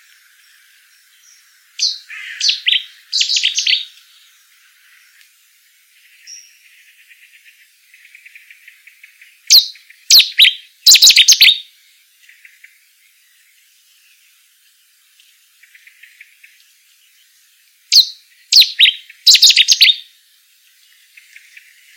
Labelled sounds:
Cetti's Warbler (Cettia cetti)
- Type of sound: call, song
- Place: Trappes, Yvelines, Île-de-France, France
- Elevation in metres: 160
- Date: 2016-12-29 15:00